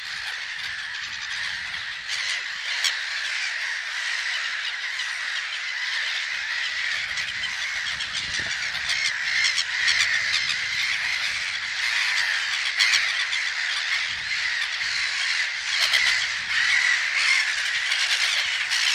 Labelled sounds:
Black-headed Gull (Chroicocephalus ridibundus)
- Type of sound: colony background with hatchlings
- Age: nestling
- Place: Landkreis Vorpommern-Greifswald (near Benz), Mecklenburg-Vorpommern, Germany
- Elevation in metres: 0
- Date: 2010-06-18 12:00
- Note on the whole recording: I was the intruder in the colony and take an already catched bird with me to ring this individuum. The very loud "rrrep" are attacks on me. Same location as for XC595612 The original record is 5:26 min long and includes my way to the colony. orig: 5:26 min 44.1 kHz 16 bit wav mp3: 28 s 320 Kb/s w/o filter or noise reduction used setup: Sennheiser MKE 400 + dead cat + Olympus DM 550